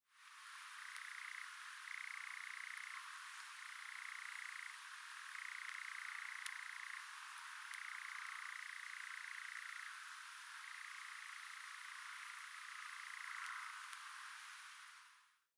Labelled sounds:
European Nightjar (Caprimulgus europaeus)
- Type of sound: song
- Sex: male
- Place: Nordfriesland (near List), Schleswig-Holstein, Germany
- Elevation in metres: 0
- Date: 2016-05-28 23:00